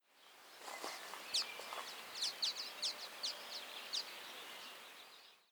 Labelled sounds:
Common Waxbill (Estrilda astrild)
- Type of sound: flight call
- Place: Furnas, S.Miguel, Açores, Portugal
- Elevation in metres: 280
- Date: 2015-07-03 15:30
- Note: A small group flying away. High-pass filter (1500Hz, 6dB)